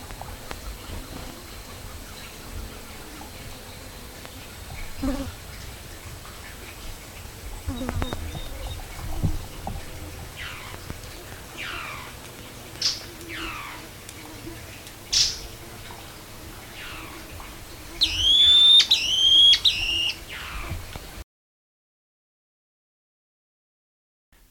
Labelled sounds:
Fuscous Flycatcher (Cnemotriccus fuscatus)